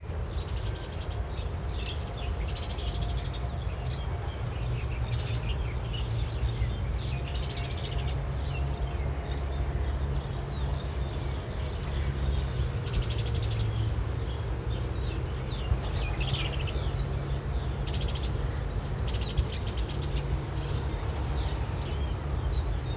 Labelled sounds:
Brown-headed Thrush (Turdus chrysolaus)
- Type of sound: call, song
- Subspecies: chrysolaus
- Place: Banqiao District (near Taipei), New Taipei City, Taiwan
- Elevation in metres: 0
- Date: 2023-03-24 09:16